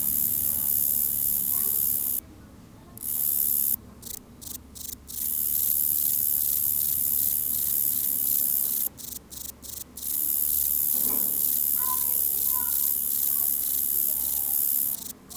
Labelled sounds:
Grey Bush-Cricket (Platycleis albopunctata)
- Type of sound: calling song